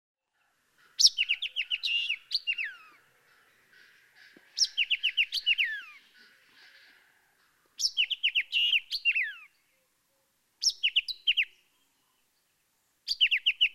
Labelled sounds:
White-browed Scrub Robin (Cercotrichas leucophrys)
- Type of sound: song
- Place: Halali camp, Etosha National Park, Namibia
- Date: 2016-11-14 6:00